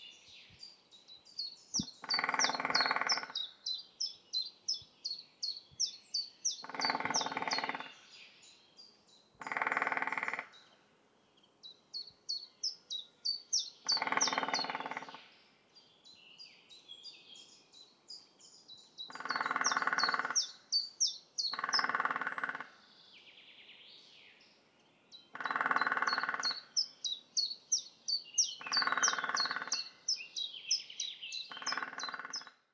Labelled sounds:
Lesser Spotted Woodpecker (Dryobates minor)